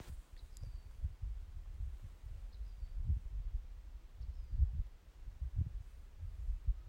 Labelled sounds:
Rock Wren (Salpinctes obsoletus)
- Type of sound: call
- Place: Lassen County, California, United States
- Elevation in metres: 2000
- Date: 2020-06-21 11:30